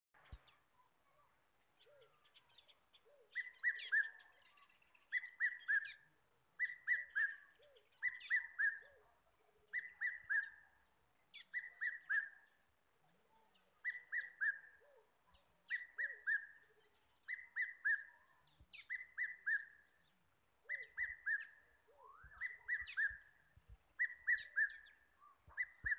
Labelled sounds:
Red-chested Cuckoo (Cuculus solitarius)
- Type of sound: song
- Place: kilima safari camp, amboseli, Kenya
- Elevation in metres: 1100
- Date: 2017-05-22 17:15
- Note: a bird heard calling from the top of acacia sieberiana in the evenning